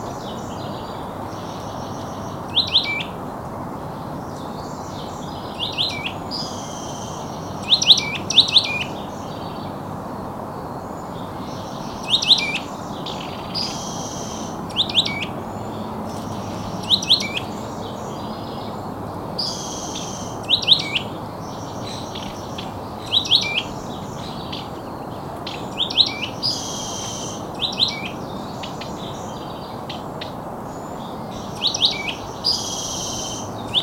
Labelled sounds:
Oak Titmouse (Baeolophus inornatus)
- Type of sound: call
- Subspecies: inornatus
- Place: Wood Duck Lake, West Sacramento, Yolo County, California, United States
- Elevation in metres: 10
- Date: 2016-05-29 08:30